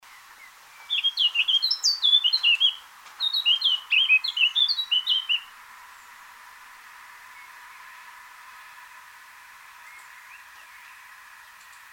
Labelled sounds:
Eurasian Blackcap (Sylvia atricapilla)
- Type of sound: song
- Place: Mammendorf, Oberbayern, Bayern, Germany
- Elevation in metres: 550
- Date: 2017-06-09 09:00